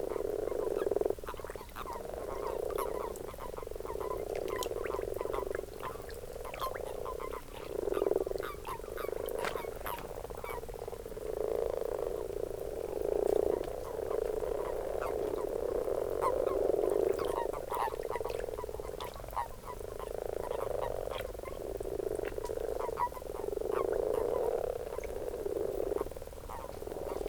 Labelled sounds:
Common Frog (Rana temporaria)
- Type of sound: advertisement call